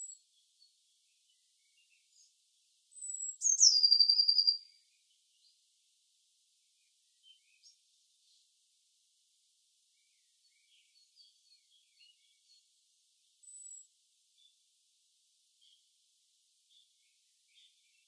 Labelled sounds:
Eurasian Blue Tit (Cyanistes caeruleus)
- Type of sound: song